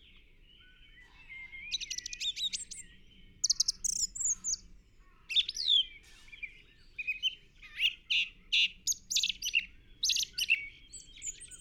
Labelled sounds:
Song Thrush (Turdus philomelos)
- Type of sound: song